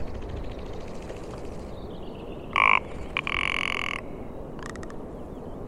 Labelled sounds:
Rock Ptarmigan (Lagopus muta)
- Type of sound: song
- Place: Hemavan, Västerbottens län, Sweden
- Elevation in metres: 850
- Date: 2016-06-07 00:00
- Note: SNR 43dB(ISO/ITU)